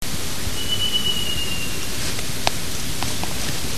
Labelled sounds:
Slaty-crowned Antpitta (Grallaricula nana)
- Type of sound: Song
- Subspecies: hallsi
- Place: Lepipuerto, Serrania de los Yariguies, Colombia
- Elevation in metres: 2900